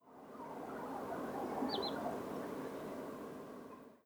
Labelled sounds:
Wood Sandpiper (Tringa glareola)
- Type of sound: nocturnal flight call
- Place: Wijgmaal, Vlaams-Brabant, Vlaanderen, Belgium
- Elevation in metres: 20
- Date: 2020-08-19 00:30